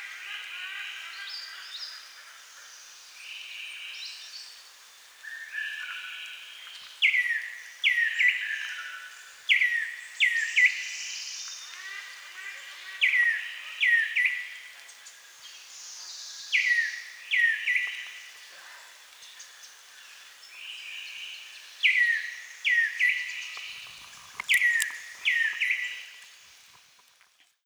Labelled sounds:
African Emerald Cuckoo (Chrysococcyx cupreus)
- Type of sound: song